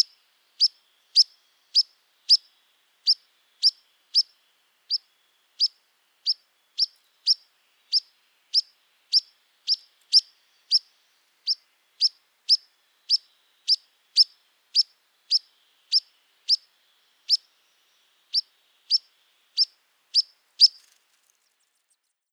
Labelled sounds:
European Pied Flycatcher (Ficedula hypoleuca)
- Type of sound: alarm call